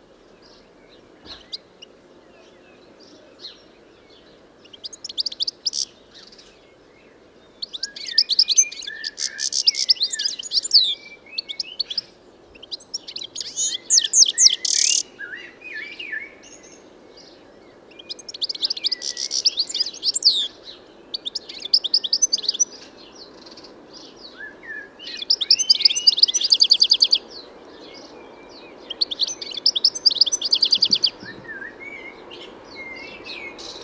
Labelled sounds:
European Goldfinch (Carduelis carduelis)
- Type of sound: song